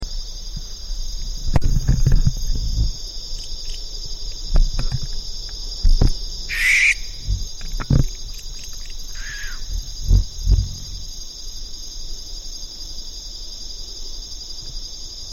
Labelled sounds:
American Barn Owl (Tyto furcata)
- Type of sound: song
- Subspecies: tuidara
- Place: Cristalina, Goiás, Brazil
- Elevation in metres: 960
- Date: 2009-09-20 20:30
- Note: Casal de Tyto alba vocalizando após serem fustigados pelo Asio flammeus - córrego Cristal, banhado com capinzal alto tipo rabo-de-raposa ( )